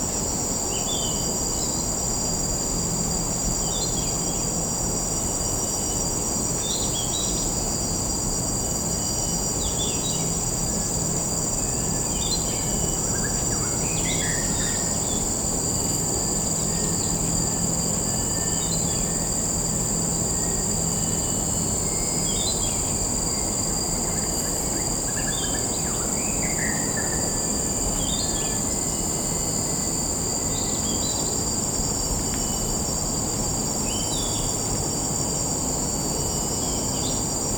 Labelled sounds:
Yellow-rumped Flycatcher (Ficedula zanthopygia)
- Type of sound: song
- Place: Wallace Discovery Centre, Dairy Farm Nature Park, Singapore
- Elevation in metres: 60
- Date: 2021-04-11 10:00